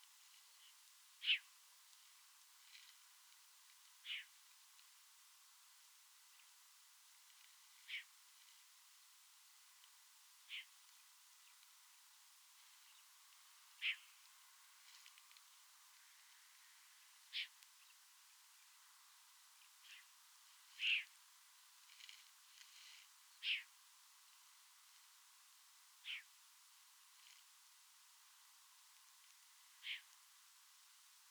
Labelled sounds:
Short-eared Owl (Asio flammeus)
- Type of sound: alarm call, call, flight call, interaction call, long call, short call
- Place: Ablis, Yvelines, Île-de-France, France
- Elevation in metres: 160
- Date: 2018-12-25 17:00